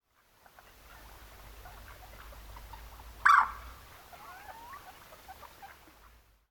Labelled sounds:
Common Moorhen (Gallinula chloropus)
- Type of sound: call
- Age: adult
- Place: La Moraña (near Aldeaseca), Ávila, Castilla y León, Spain
- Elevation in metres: 850
- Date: 2021-01-05 18:00
- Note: Bird hidden among the vegetation, in a little lagoon located on the outside of a town